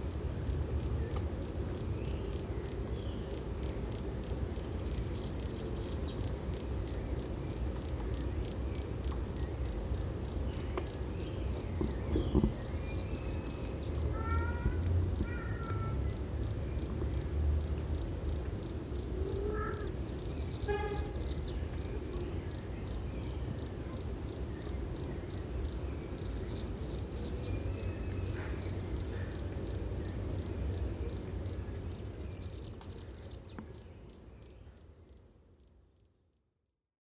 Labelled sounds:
Bananaquit (Coereba flaveola)
- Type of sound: song